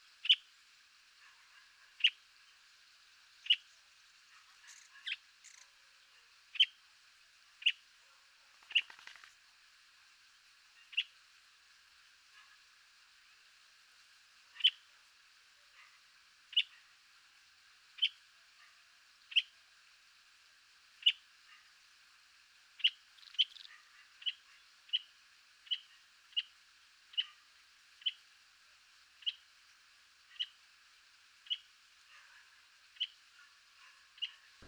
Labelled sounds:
Grey Silky-flycatcher (Ptiliogonys cinereus)
- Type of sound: call
- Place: San agustin Etla, Pequeña colina, Mexico
- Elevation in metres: 1700
- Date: 2021-01-04 08:00